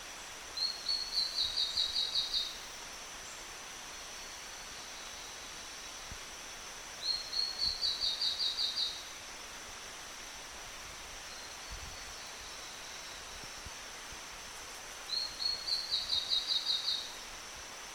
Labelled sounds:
Dull-mantled Antbird (Sipia laemosticta)
- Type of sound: song
- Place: TCU Research Station, Costa Rica
- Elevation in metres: 700
- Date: 2011-05-19 06:15
- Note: primary forest floor, ca. 10m from a small stream. singing from falllen logs and stumps. A second bird can be heard in the background